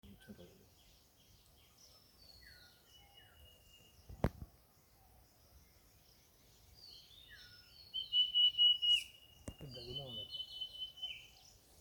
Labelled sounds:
Common Iora (Aegithina tiphia)
- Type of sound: song
- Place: Ranga Reddy, Telangana, India
- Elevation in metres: 700
- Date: 2020-06-21 10:00